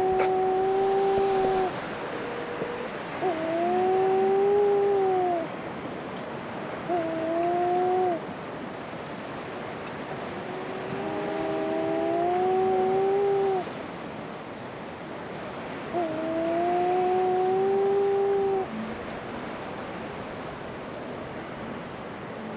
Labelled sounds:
Wedge-tailed Shearwater (Ardenna pacifica)
- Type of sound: call